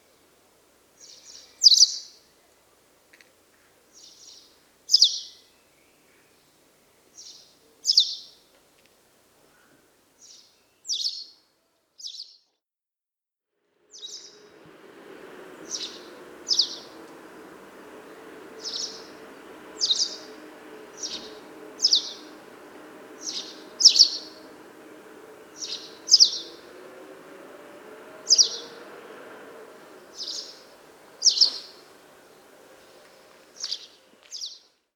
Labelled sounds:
White Wagtail (Motacilla alba)
- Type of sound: call